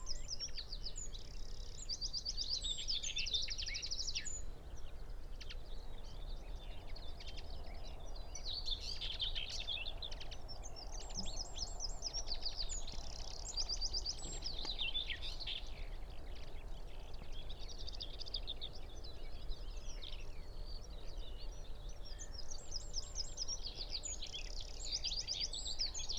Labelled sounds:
Common Whitethroat (Curruca communis)
- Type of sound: song
- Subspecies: communis
- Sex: male
- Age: adult
- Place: Ryedale District (near West Lutton), North Yorkshire, England, United Kingdom
- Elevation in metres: 100
- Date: 2022-04-30 07:07